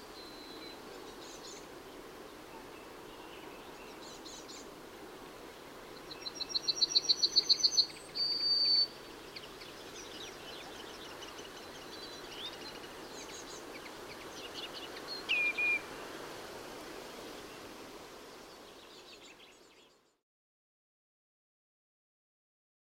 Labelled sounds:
Yellowhammer (Emberiza citrinella)
- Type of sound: song